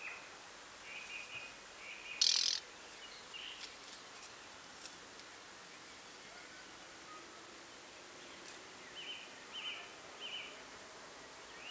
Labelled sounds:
Marsh Warbler (Acrocephalus palustris)